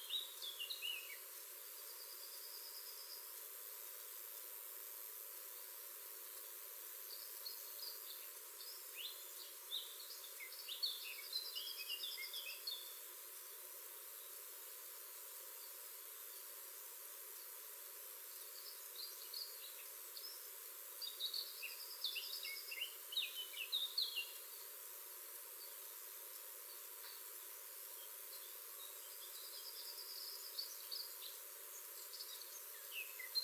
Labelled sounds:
Eurasian Blackcap (Sylvia atricapilla)
- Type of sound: song